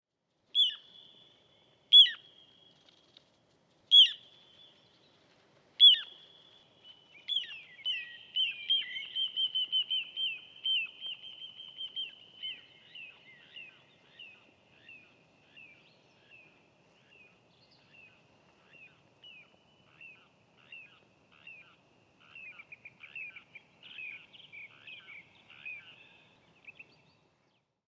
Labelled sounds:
Little Ringed Plover (Charadrius dubius)
- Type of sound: call, song
- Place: Kåddis, Umeå, Västerbottens län, Sweden
- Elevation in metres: 60
- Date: 2023-05-29 21:30